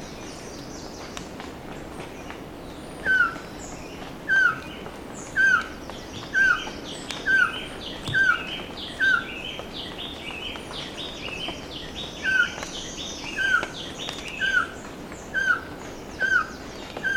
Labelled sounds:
Masked Trogon (Trogon personatus)